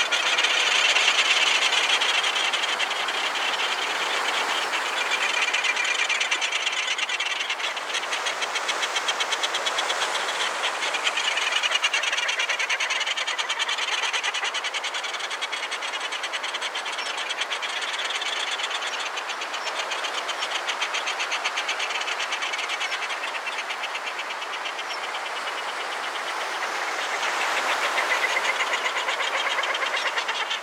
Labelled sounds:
Inca Tern (Larosterna inca)
- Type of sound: song